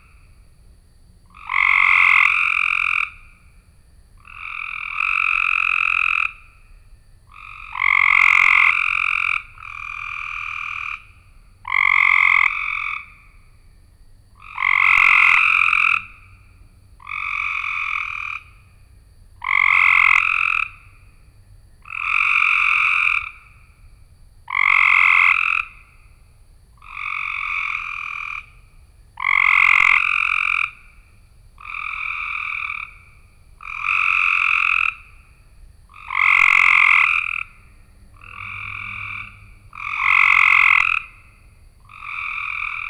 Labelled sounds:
Cope's Gray Treefrog (Dryophytes chrysoscelis)
- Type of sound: advertisement call